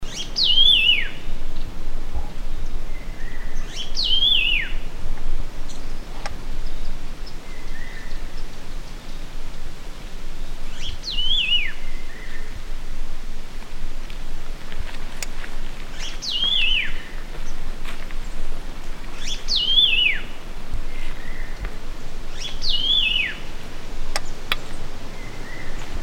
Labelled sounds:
Scaly Laughingthrush (Trochalopteron subunicolor)
- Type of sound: call
- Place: Eaglenest Wildlife Sanctuary, Arunachal Pradesh, India
- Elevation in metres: 2300
- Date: 2011-04-22 10:25